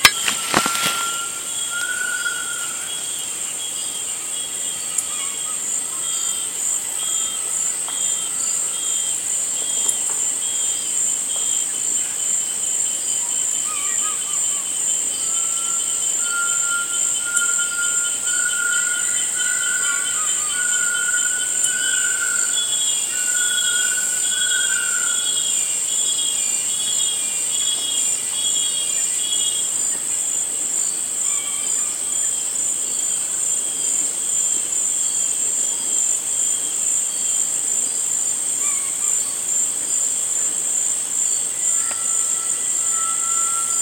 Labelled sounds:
Great Tinamou (Tinamus major)
- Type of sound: song
- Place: Remedios, Antioquia, Colombia
- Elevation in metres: 600
- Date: 2016-03-04 06:30
- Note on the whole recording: same individual as XC342395